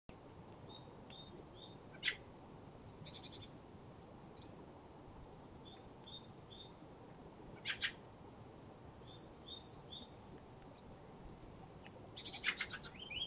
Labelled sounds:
Fieldfare (Turdus pilaris)
- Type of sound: call
- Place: Dahme-Spreewald (near Heidesee), Brandenburg, Germany
- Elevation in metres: 40
- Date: 2015-02-01 08:10